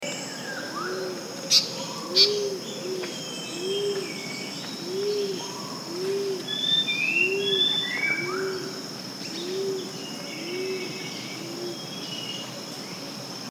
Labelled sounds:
Wallace's Fruit Dove (Ptilinopus wallacii)
- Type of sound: song
- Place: Tanimbar Islands: Site 1 Yamdena, Maluku, Indonesia
- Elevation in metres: 40
- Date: 2012-08-19 07:00